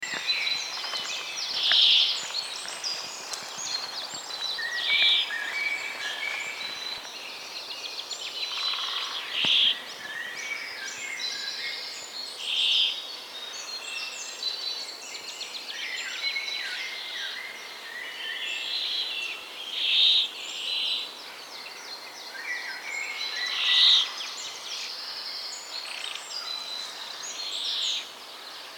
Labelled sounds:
Brambling (Fringilla montifringilla)
- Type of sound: song
- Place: Dwingelderveld, Drenthe, Netherlands
- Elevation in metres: 5
- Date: 2009-04-11